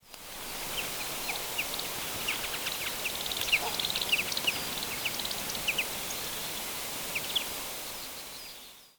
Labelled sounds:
Yellowhammer (Emberiza citrinella)
- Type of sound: flight call
- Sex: female, male
- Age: adult
- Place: Viborg, Viborg Municipality, Central Denmark Region, Denmark
- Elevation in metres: 40
- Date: 2023-03-26 17:34